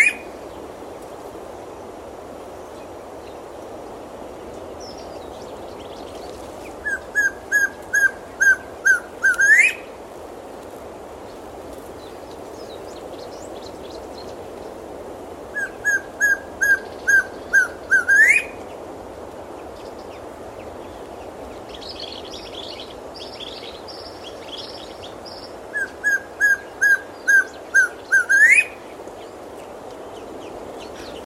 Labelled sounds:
Watkins's Antpitta (Grallaria watkinsi)
- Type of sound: song